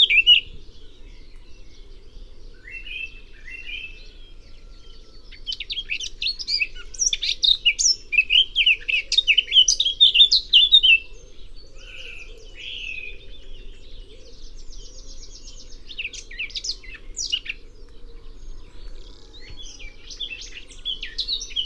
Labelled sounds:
Eurasian Blackcap (Sylvia atricapilla)
- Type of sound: song